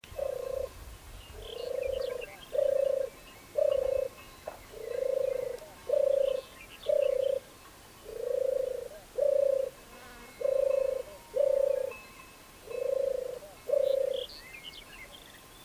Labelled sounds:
European Turtle Dove (Streptopelia turtur)
- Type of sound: song
- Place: Brac, Postira env., Croatia
- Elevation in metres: 110
- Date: 2019-06-21 19:23